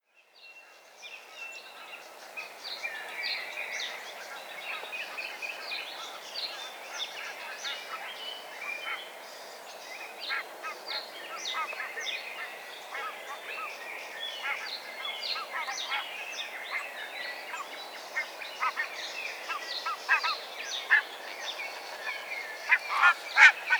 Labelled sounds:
Barnacle Goose (Branta leucopsis)
- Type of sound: call
- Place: Pornaistenniemi, Vanhankaupunginlahti, Helsinki, Uusimaa, Finland
- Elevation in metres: 0
- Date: 2020-05-08 04:00
- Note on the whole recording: A small flock approaching and distansing